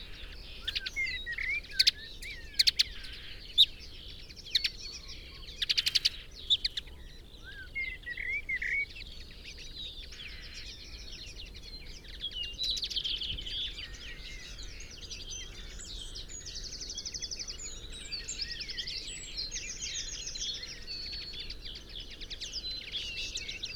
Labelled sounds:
Common Linnet (Linaria cannabina)
- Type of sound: song